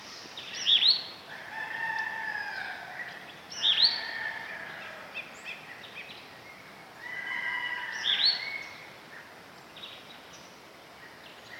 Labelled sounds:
Hutton's Vireo (Vireo huttoni)
- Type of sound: call
- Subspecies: mexicanus
- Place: Uruapan, Michoacán, Mexico
- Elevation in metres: 2000
- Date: 2017-03-25 07:00
- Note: Bosque de pino-encino. Ruido por gallo doméstico, audio amplificado 25dB y filtrado High pass